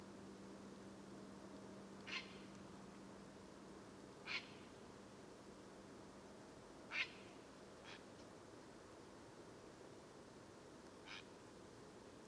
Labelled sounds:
Purple Heron (Ardea purpurea)
- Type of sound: nocturnal flight call
- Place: Saint-Junien, Haute-Vienne, Nouvelle-Aquitaine, France
- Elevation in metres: 220
- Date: 2021-09-21 02:07